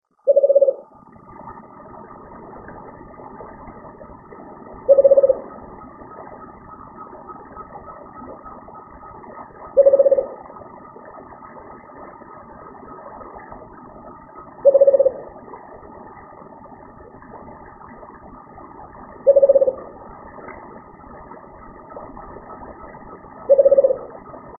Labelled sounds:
Rufous-capped Motmot (Baryphthengus ruficapillus)
- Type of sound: song
- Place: Tabapuã, Cocalzinho de Goiás, Goiás, Brazil
- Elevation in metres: 1100
- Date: 2019-07-22 09:00